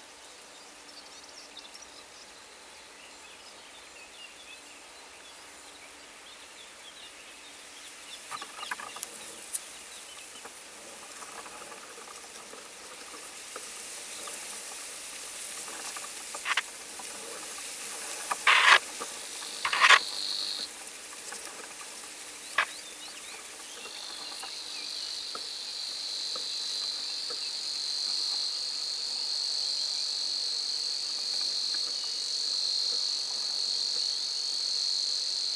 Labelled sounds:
Savi's Warbler (Locustella luscinioides)